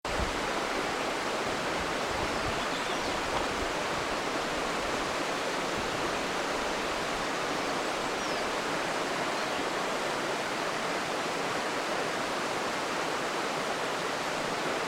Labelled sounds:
Luzon Water Redstart (Phoenicurus bicolor)
- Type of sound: song
- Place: Luzon; Mt. Polis, Philippines
- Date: 2010-04-12
- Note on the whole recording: Previously published on AVoCet as AV10860. Certainty: 100%. ID determined by: seen. GPS: estimate from GPS